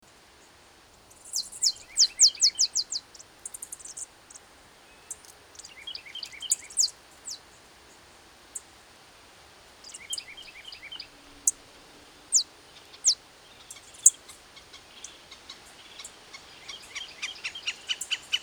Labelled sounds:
Olive Sparrow (Arremonops rufivirgatus)
- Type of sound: call, song
- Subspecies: rufivirgatus
- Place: Sabal Palm Sanctuary, Cameron Co., Texas, United States
- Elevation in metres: 10
- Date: 2013-04-18 08:30
- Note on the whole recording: natural vocalization; various calls and songs from one of a pair and quieter twittering calls from the other. Both birds were moving low through dense thickets near the border of drier habitat